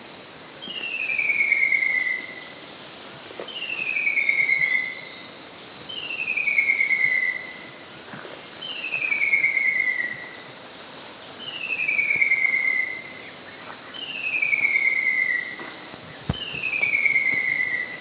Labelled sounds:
Bocage's Bushshrike (Chlorophoneus bocagei)
- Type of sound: song
- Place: Kakamega Forest Reserve, Kenya
- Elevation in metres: 1600
- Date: 2023-06-05 07:30